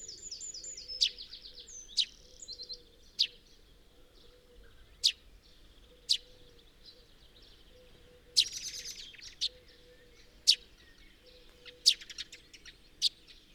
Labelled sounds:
Eurasian Tree Sparrow (Passer montanus)
- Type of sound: call